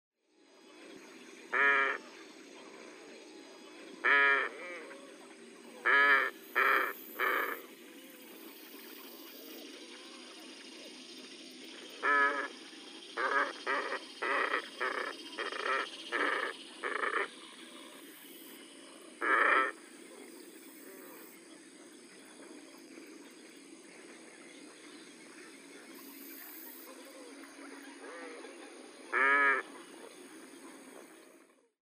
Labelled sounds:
Glossy Ibis (Plegadis falcinellus)
- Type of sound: call
- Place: Viera Wetlands, Florida, United States
- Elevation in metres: 10
- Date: 2013-07-29 09:38
- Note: standing and foraging in marsh